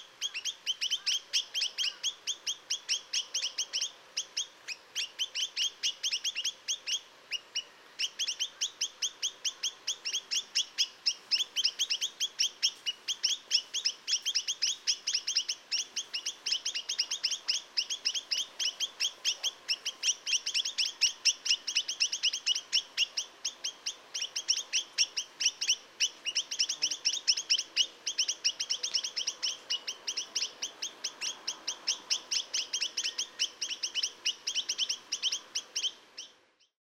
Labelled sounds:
Chinese Nuthatch (Sitta villosa)
- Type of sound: call